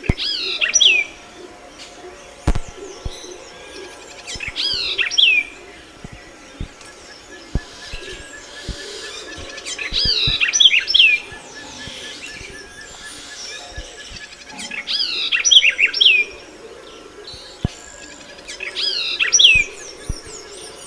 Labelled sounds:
House Wren (Troglodytes aedon)
- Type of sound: song